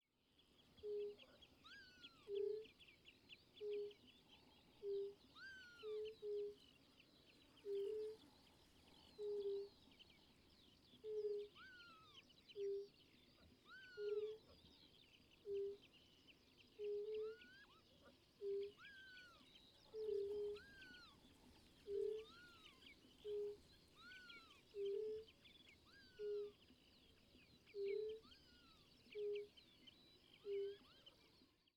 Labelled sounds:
Fire-Bellied Toad (Bombina bombina)
- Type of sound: advertisement call
- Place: Pieńki, Podlaskie Voivodeship, Poland
- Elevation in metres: 150
- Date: 2020-05-23 08:30